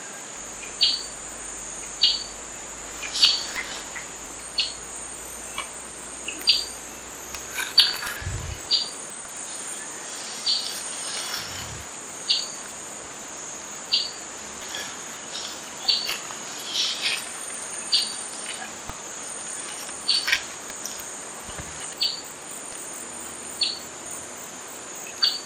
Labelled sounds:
Guianan Tyrannulet (Zimmerius acer)
- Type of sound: song
- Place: Presidente Figueiredo, Amazonas, Brazil
- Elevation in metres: 70
- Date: 2019-07-31 17:00